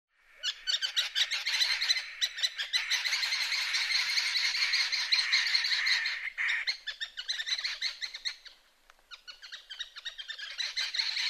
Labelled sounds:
Brown Babbler (Turdoides plebejus)